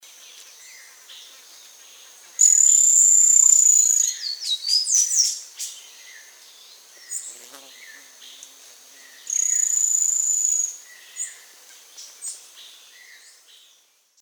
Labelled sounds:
Ochre-collared Piculet (Picumnus temminckii)
- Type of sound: song
- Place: Reserva Volta Velha, Itapoá, SC, Brazil
- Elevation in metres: 10
- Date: 2002-12-01 09:22
- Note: Coastal forest on white sand